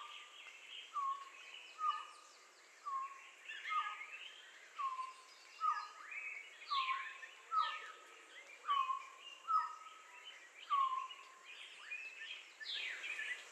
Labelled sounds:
Resplendent Quetzal (Pharomachrus mocinno)